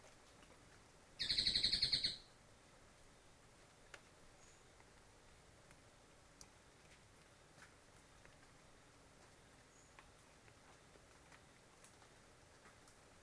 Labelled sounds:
Silvery-fronted Tapaculo (Scytalopus argentifrons)
- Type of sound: song
- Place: Monteverde Cloudforest Reserve, Costa Rica
- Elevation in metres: 1550
- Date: 2010-09-22
- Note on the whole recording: spontaneous song from female